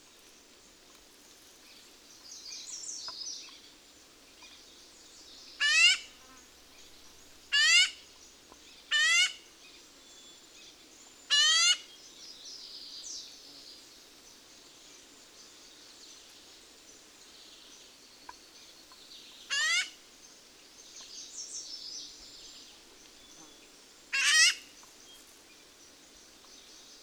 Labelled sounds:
Black-billed Magpie (Pica hudsonia)
- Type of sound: call